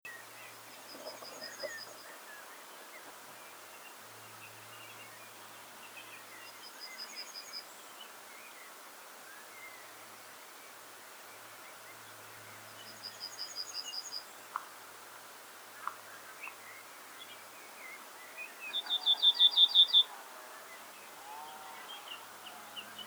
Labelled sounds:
Yellowhammer (Emberiza citrinella)
- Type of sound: song
- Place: Bobingen / Schwettinger -in Bayern, Germany
- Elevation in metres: 516
- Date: 2019-07-06 14:00
- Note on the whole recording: in farmers fields by some single bushes...with a very small reed area -- recorded with a cheep chinese spystick....used normaly for recording no more than 12 hours ... - sound was trapped - ....for 2 1/2 days ....recorder was fastened short above ground infront of the reed place: (( KUSApole-erdbeerfHÜTTschilf-02 )) ATTENTION! > don't use (never!!) here ear- or headspeakers!!!...couse of allways probably possible " HEAVY!!! short LOUD!!!! falling!!-RAINDROPS!! sounds!!!! - & technical-error-sound-signals!!! " ...sorry!!